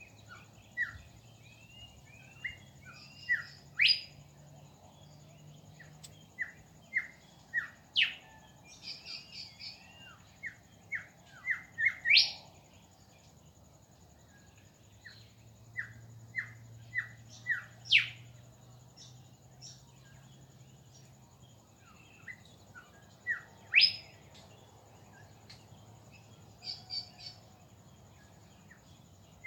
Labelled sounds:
Mangrove Golden Whistler (Pachycephala melanura)
- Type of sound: dawn song